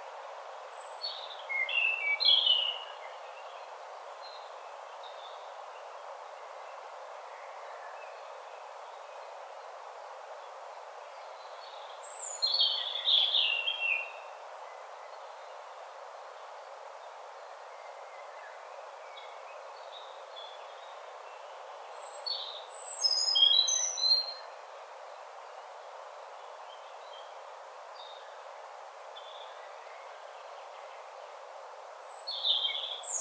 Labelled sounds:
European Robin (Erithacus rubecula)
- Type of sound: song